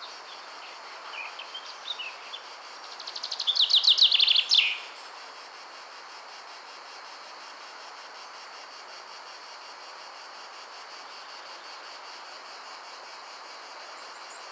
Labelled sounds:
Common Chaffinch (Fringilla coelebs)
- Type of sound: song